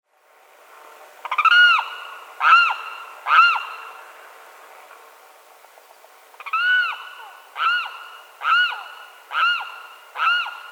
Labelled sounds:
Limpkin (Aramus guarauna)
- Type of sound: song
- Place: Quinto Potrero, Caaguazu, Paraguay
- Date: 2002-09-08